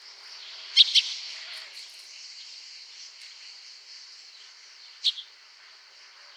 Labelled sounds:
Eurasian Tree Sparrow (Passer montanus)
- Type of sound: flight call
- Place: Saint-Pons-de-Mauchiens, Hérault, Occitanie, France
- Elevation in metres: 90
- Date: 2017-07-02 09:00